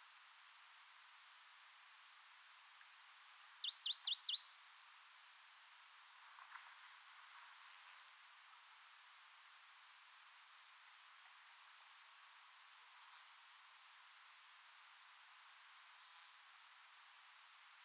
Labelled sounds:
Dusky Warbler (Phylloscopus fuscatus)
- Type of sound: song